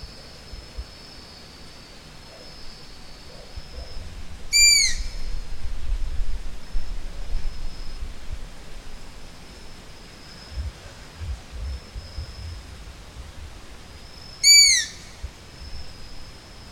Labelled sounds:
Striped Owl (Asio clamator)
- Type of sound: call